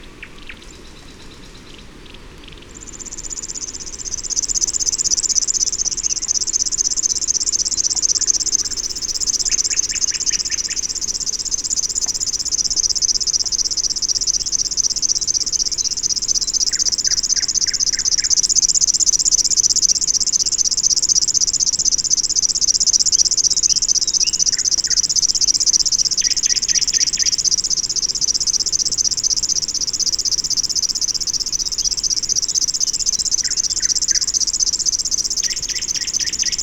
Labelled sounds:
River Warbler (Locustella fluviatilis)
- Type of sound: song
- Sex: male
- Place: Gmina Białowieża (near Białowieża), Hajnówka County, Podlaskie Voivodeship, Poland
- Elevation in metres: 150
- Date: 2014-05-16 05:48
- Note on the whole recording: River warbler song ... not filtered ... parabolic ... windy ... didn't realise the bird produces a few notes before it starts reeling